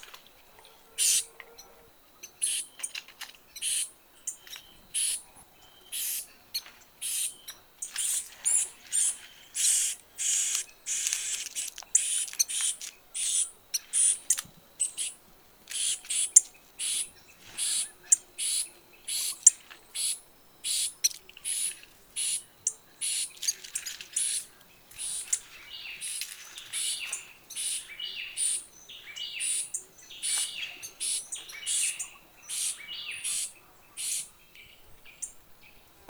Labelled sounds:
Black-eared Hemispingus (Sphenopsis melanotis)
- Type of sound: begging call
- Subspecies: berlepschi
- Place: Bosque Shollet, Villa Rica-Oxapampa Road, Pasco, Peru
- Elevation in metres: 2200
- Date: 2011-09-28 06:45
- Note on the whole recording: natural vocalization; begging calls from an older juvenile. The adult comes in to feed it at 31s, and a few calls from the adult can be heard shortly thereafter